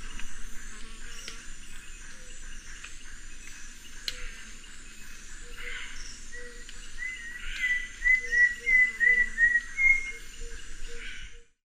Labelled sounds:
Kemp's Longbill (Macrosphenus kempi)
- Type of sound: song